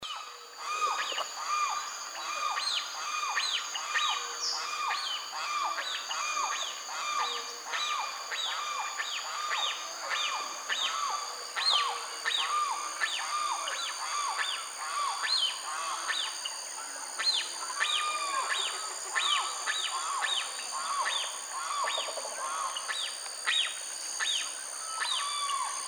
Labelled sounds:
Red-throated Piping Guan (Pipile cujubi)
- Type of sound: call
- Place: 10 km S Pocone on Transpantaneira, Mato Grosso, Brazil
- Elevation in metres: 115
- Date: 2011-02-24 05:55
- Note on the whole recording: Alarm call from a bird (throat color seen well) perched about 12m up in trees over water in flooded blackwater wooded area. At end, flew back farther